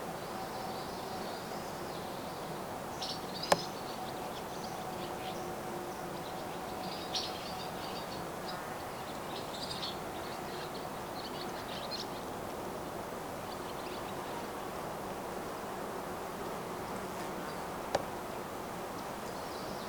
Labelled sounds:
Barn Swallow (Hirundo rustica)
- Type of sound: call